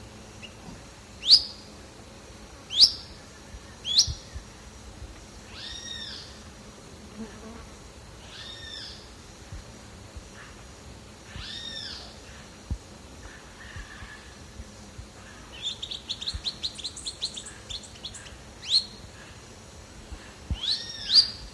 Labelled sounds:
Yellow-olive Flatbill (Tolmomyias sulphurescens)
- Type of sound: song